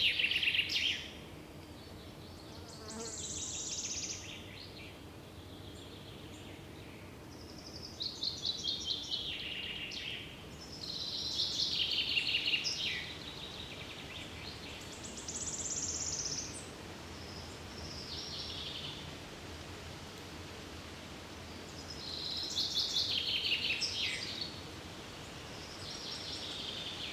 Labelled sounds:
Common Chaffinch (Fringilla coelebs)
- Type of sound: song